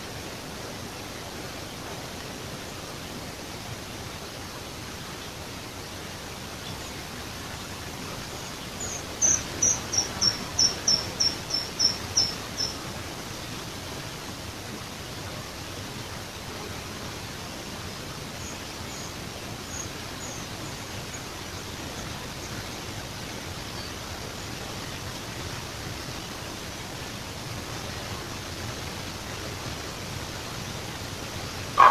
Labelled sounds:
Northern Raven (Corvus corax)
- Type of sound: call